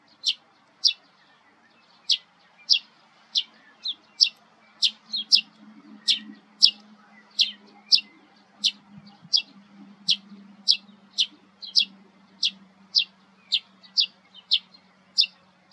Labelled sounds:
Eurasian Tree Sparrow (Passer montanus)
- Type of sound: song
- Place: Reinach, Arlesheim District, Basel-Landschaft, Switzerland
- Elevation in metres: 360
- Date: 2022-05-14 11:00